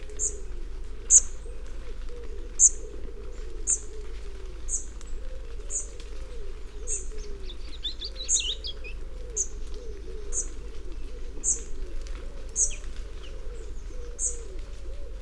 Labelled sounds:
Spotted Flycatcher (Muscicapa striata)
- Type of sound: call
- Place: Ryedale District (near West Lutton), North Yorkshire, England, United Kingdom
- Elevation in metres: 100
- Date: 2010-08-10 05:56